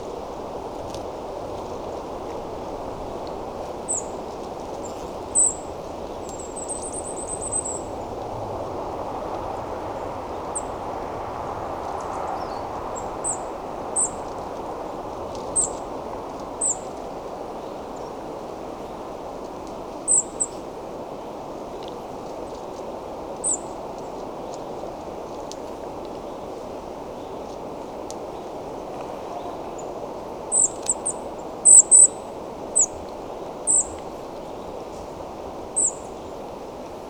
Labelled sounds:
Goldcrest (Regulus regulus)
- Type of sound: call